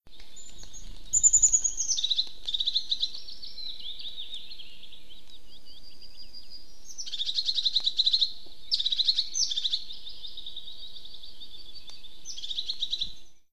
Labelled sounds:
European Crested Tit (Lophophanes cristatus)
- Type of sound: call
- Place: Kauhava, Seinäjoki sub-region, Southern Ostrobothnia, Finland
- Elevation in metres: 70
- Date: 2019-05-26 07:24